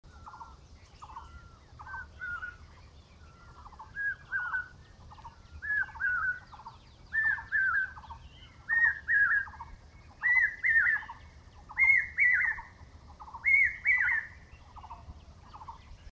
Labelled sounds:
Large Hawk-Cuckoo (Hierococcyx sparverioides)
- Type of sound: call, song
- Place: Shanti Stupa, Pokhara, Nepal
- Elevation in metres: 1200
- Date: 2017-04-09 06:19